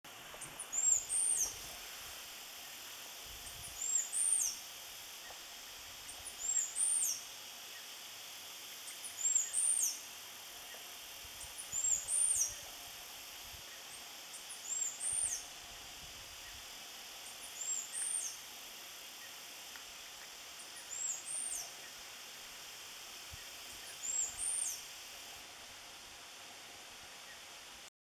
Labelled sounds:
Black-headed Brushfinch (Arremon atricapillus)
- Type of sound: call
- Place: Libano, Tolima, Colombia
- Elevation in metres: 1700
- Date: 2014-08-01 09:30